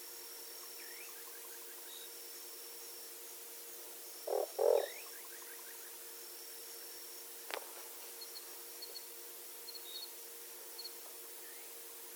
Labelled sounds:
Chaco Owl (Strix chacoensis)
- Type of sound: song